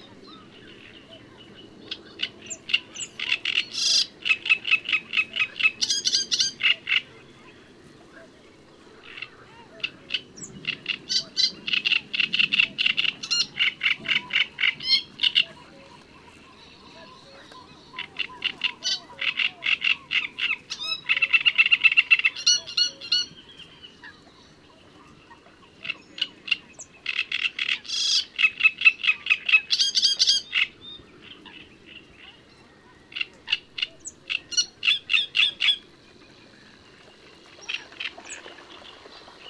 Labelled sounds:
Great Reed Warbler (Acrocephalus arundinaceus)
- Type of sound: song